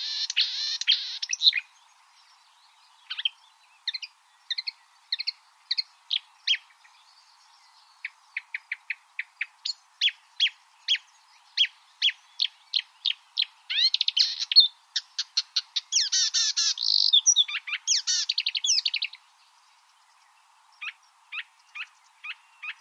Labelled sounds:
Marsh Warbler (Acrocephalus palustris)
- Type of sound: song